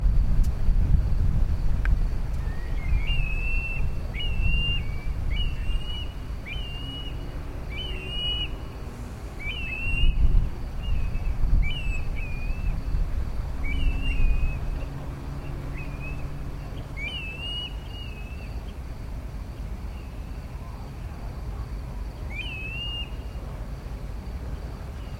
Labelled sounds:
Grey Plover (Pluvialis squatarola)
- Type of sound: call
- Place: Walvis Bay, Erongo Region, Namibia
- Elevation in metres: 0
- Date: 2016-10-20 02:00